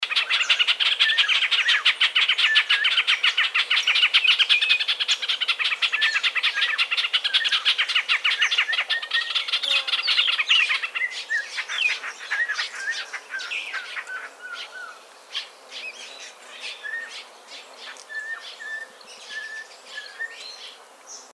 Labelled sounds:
Northern Brownbul (Phyllastrephus strepitans)
- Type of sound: call
- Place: Robert's Camp, Lake Baringo, Kenya
- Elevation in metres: 1000
- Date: 2018-11-20 11:18